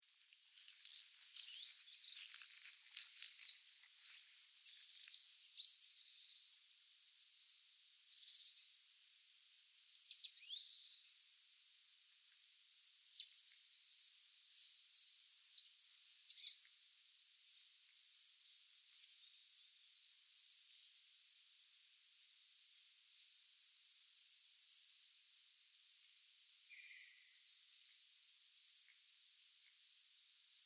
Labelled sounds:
Goldcrest (Regulus regulus)
- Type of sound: call, song
- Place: Naturpark Stromberg-Heuchelberg, Baden-Württemberg, Germany
- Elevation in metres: 400
- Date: 2014-08-06
- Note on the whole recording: Few old coniferous trees in mixed forest. Late morning